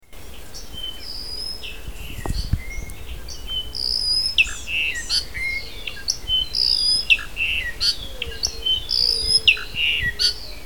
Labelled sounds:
Black Catbird (Melanoptila glabrirostris)
- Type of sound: song
- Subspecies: cozumelae
- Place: Cozumel Island, Mexico
- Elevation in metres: 16
- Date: 2009-04-15 07:09